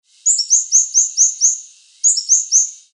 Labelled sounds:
White-chinned Sapphire (Chlorestes cyanus)
- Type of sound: song
- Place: Santa Cruz, Hotel Fauna y Flora, Buena Vista, Santa Cruz, Bolivia
- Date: 1998-10-07 12:00
- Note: Songs of one of 2 or 3 males perched on low branches (about 4 m high) above a stream. The tail feathers are spread while singing